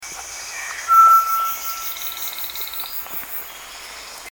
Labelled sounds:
Solitary Tinamou (Tinamus solitarius)
- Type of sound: canto
- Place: Proximidades da Pousada Oikos, Brazil
- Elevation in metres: 1075
- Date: 2019-11-07 18:00